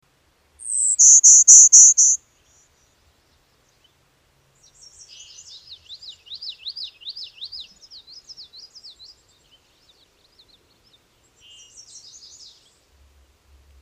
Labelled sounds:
Golden-winged Warbler (Vermivora chrysoptera)
- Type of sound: song
- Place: Coberly Sods, Randolph Co., West Virginia, United States
- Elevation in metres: 860
- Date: 2010-05-03 09:40
- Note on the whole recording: variation of the song with five terminal notes; this many terminal notes usually heard only from unpaired birds (per BNA)